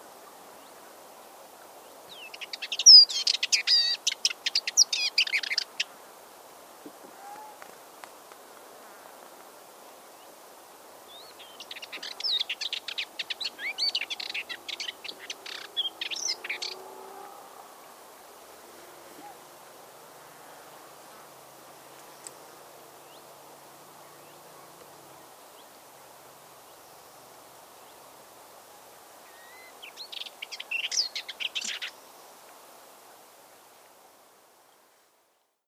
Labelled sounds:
Menetries's Warbler (Curruca mystacea)
- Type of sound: song